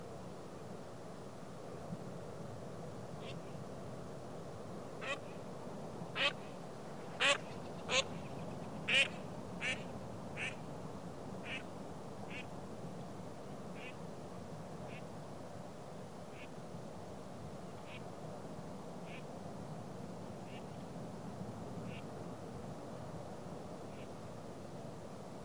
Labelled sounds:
Mallard (Anas platyrhynchos)
- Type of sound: nocturnal flight call, wingbeats
- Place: Barleycove, County Cork, Ireland
- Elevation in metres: 0
- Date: 2022-12-09 03:00